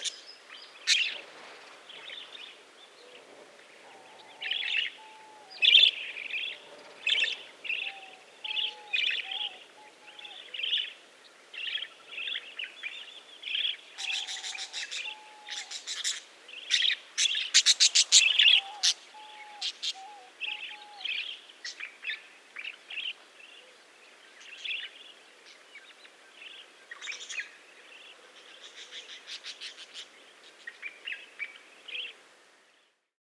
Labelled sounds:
Budgerigar (Melopsittacus undulatus)
- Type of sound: call